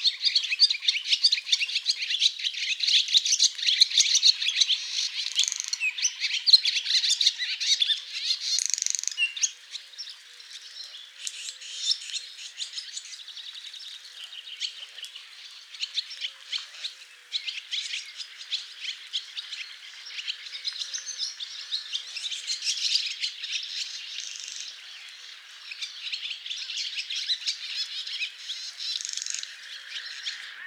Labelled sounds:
Barn Swallow (Hirundo rustica)